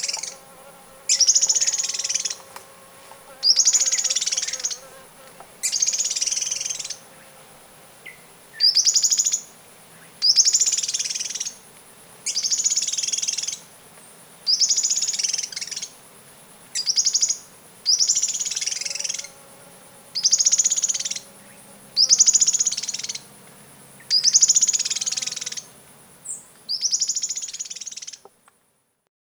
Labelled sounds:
White-lored Tyrannulet (Ornithion inerme)
- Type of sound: canto